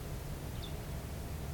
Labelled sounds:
Eurasian Skylark (Alauda arvensis)
- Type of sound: flight call, nocturnal flight call
- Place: Châlons-en-Champagne, Marne, Grand Est, France
- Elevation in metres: 90
- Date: 2018-11-14 00:00